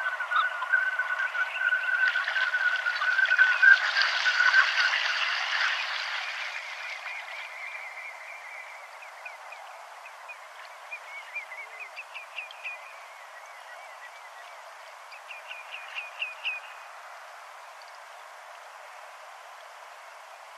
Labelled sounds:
Common Scoter (Melanitta nigra)